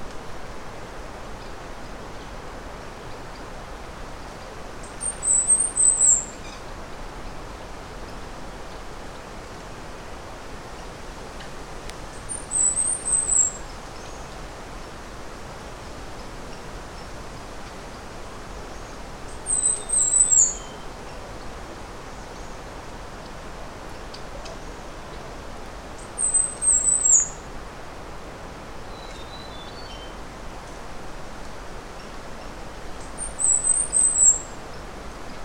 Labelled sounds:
Chestnut-crowned Warbler (Phylloscopus castaniceps)
- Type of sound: song